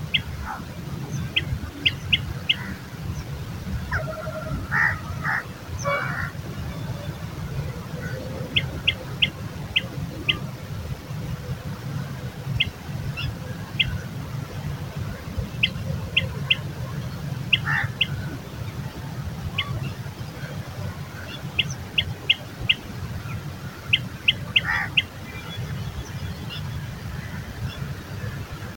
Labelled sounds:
Blue-tailed Bee-eater (Merops philippinus)
- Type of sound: call